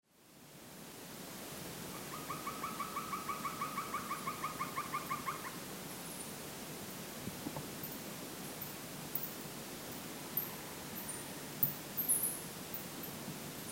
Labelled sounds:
Pacific Pygmy Owl (Glaucidium peruanum)
- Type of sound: song
- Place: Reserva Natural La Ceiba (Zapotillo - Loja) Cabeza de Toro, Ecuador
- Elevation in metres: 460
- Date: 2014-09-05 06:00